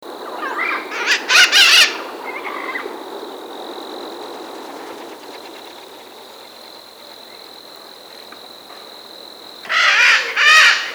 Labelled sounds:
Red-shouldered Macaw (Diopsittaca nobilis)
- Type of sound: call
- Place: Emas National Park, Goias state, Brazil
- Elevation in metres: 780
- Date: 2009-07-12